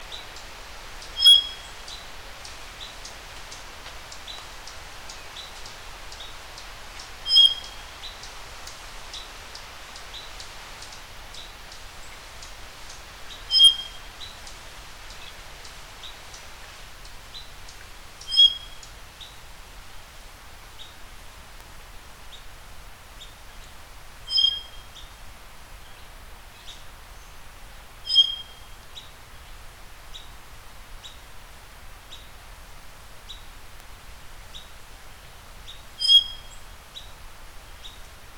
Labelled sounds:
Brown-backed Solitaire (Myadestes occidentalis)
- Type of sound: call
- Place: Soledad, Oaxaca, Mexico
- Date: 2001-03-14 14:00
- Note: ID certainty 100%. (Archiv. tape 122 side B track 47 seq. A)